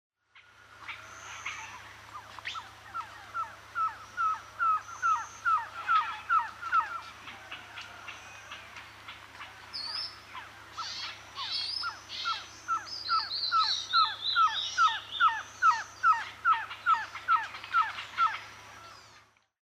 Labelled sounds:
Green-backed Trogon (Trogon viridis)
- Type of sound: song
- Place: Sabanitas, Inirida, Guainia, Colombia
- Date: 2021-11-23 07:00